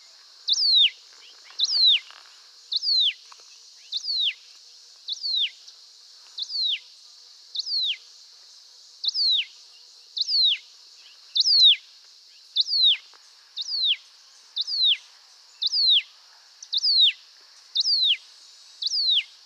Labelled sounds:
Hutton's Vireo (Vireo huttoni)
- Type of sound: song